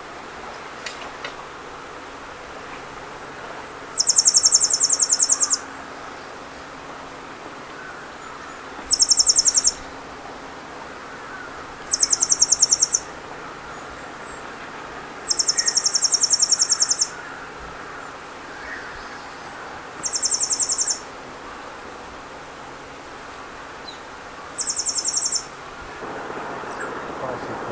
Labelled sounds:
Sichuan Leaf Warbler (Phylloscopus forresti)
- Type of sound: song